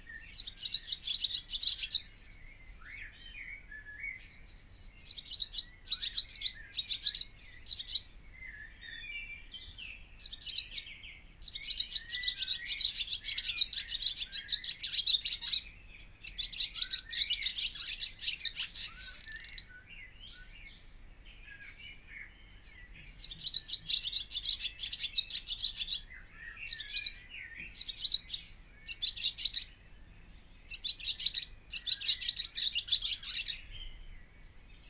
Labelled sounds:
Barn Swallow (Hirundo rustica)
- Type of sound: song